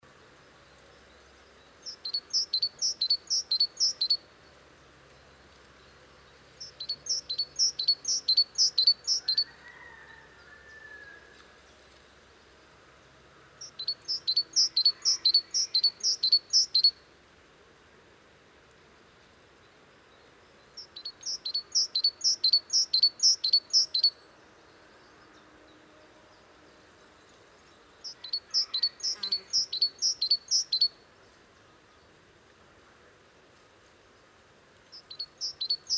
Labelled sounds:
Great Tit (Parus major)
- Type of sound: song
- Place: Abrera, El Baix Llobregat, Catalunya, Spain
- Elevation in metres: 100
- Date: 2024-03-01 13:00